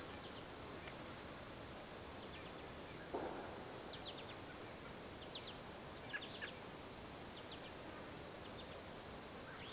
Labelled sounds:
American Goldfinch (Spinus tristis)
- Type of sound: call
- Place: Marshall Township (near Wexford), Allegheny County, Pennsylvania, United States
- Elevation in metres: 320
- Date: 2011-08-11 09:50
- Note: Unmodified. State Game Land No 203